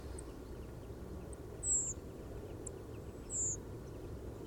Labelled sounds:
Redwing (Turdus iliacus)
- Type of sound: flight call
- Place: Carolles, Manche, Normandie, France
- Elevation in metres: 60
- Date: 2021-10-08 08:00